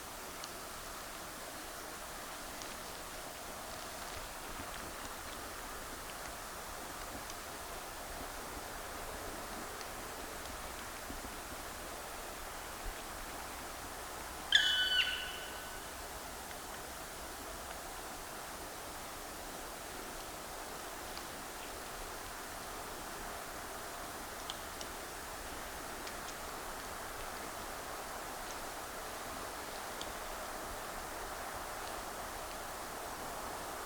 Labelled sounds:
Black Woodpecker (Dryocopus martius)